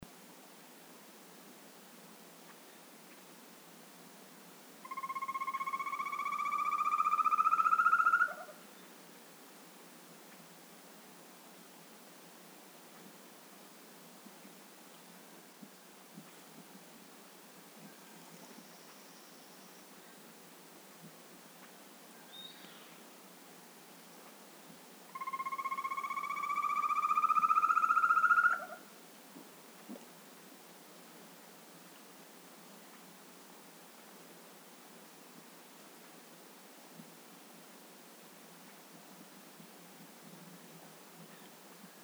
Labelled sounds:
Rufous-tailed Antthrush (Chamaeza ruficauda)
- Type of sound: song
- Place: Agulhas Negras (Puesto de Avanzada), Planalto, PN Itatiaia, Rio de Janeiro, Brazil
- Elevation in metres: 2220
- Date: 2019-06-14 17:30